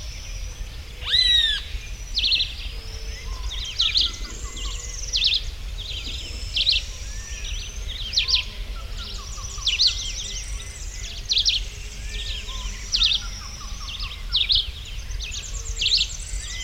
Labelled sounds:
Chivi Vireo (Vireo chivi)
- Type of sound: song